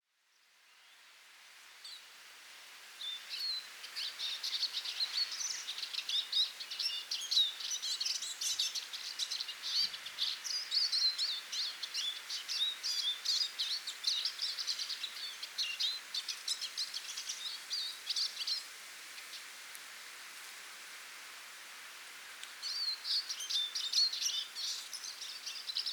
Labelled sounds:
Eurasian Siskin (Spinus spinus)
- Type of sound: song
- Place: Sentina Natural Regional Reserve, San Benedetto del Tronto, AP, Italy
- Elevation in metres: 0
- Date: 2024-03-16 12:00